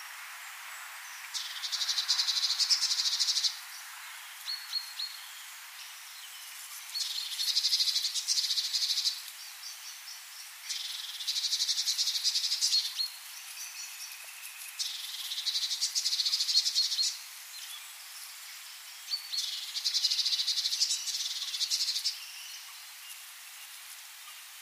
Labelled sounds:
Eurasian Blue Tit (Cyanistes caeruleus)
- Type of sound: call
- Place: Minety, Wiltshire, England, United Kingdom
- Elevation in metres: 90
- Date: 2015-03-08 15:00